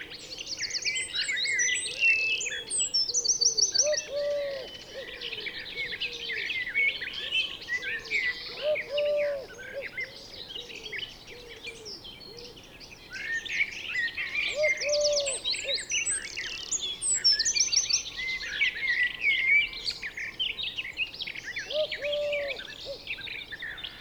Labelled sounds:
Eurasian Collared Dove (Streptopelia decaocto)
- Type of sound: song